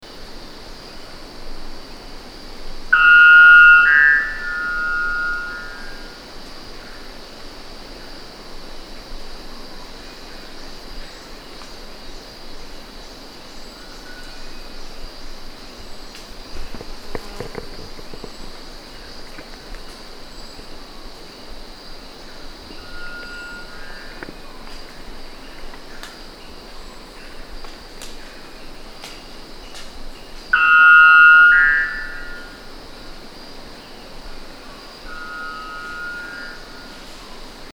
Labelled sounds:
White Bellbird (Procnias albus)
- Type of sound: canto
- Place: FLONA de Carajás, Parauapebas-PA, Pará, Brazil
- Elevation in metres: 400
- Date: 2014-07-18 10:40